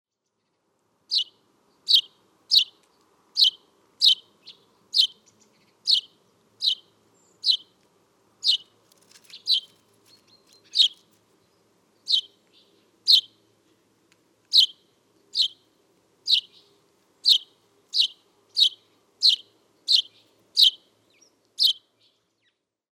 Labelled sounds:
Eurasian Tree Sparrow (Passer montanus)
- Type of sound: call
- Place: Penderi, Valles pagasts, Latvia
- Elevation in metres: 40
- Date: 2006-03-22 10:59